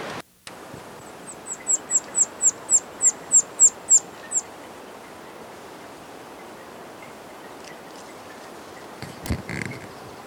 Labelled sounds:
Masked Mountain Tanager (Tephrophilus wetmorei)
- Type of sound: song?